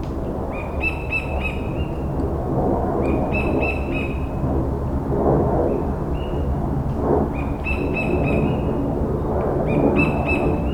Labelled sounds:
Torresian Kingfisher (Todiramphus sordidus)
- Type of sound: call